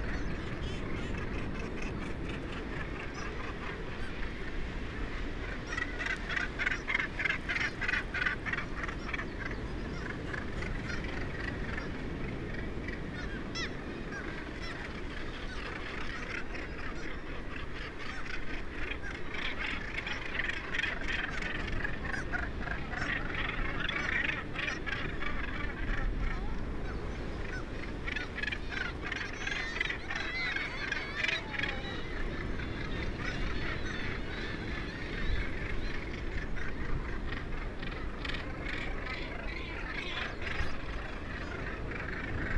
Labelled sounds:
Northern Gannet (Morus bassanus)